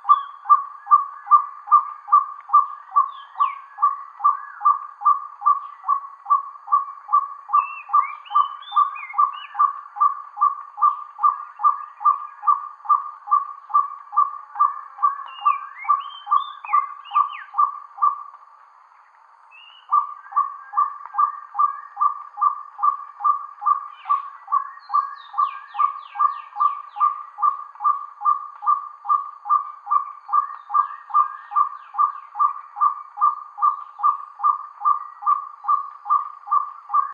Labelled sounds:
White-breasted Waterhen (Amaurornis phoenicurus)
- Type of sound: call